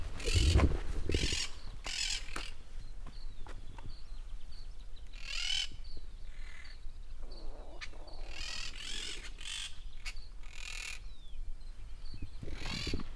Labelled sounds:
Monk Parakeet (Myiopsitta monachus)
- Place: Capilla del Carmen, Pocho, Córdoba, Argentina
- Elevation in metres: 340
- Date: 2022-12-19 06:00